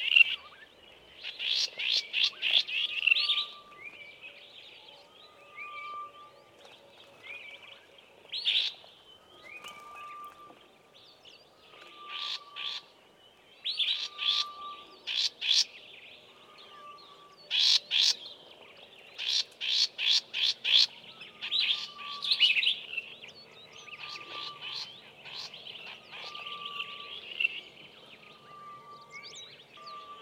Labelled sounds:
Cape Batis (Batis capensis)
- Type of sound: song